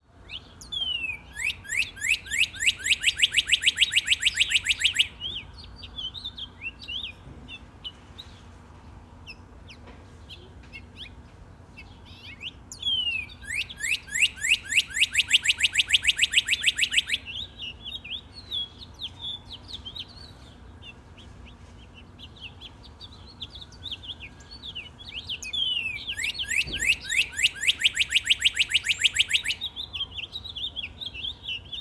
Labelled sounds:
Northern Cardinal (Cardinalis cardinalis)
- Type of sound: song
- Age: adult
- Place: Toronto, Toronto Division, Ontario, Canada
- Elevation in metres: 120
- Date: 2020-04-03 17:00
- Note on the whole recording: Stereo spaced EM172s, backyard, extended song, somewhat quiet anthropophony